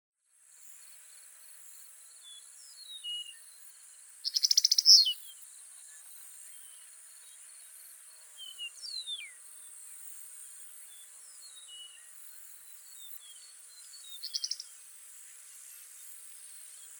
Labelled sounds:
Eastern Meadowlark (Sturnella magna)
- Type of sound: call, song
- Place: River Lakes Conservation Area near Viera, Brevard Co, Florida, United States
- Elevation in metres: 0
- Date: 2013-06-27 09:19
- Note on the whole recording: calling from fence post, song in background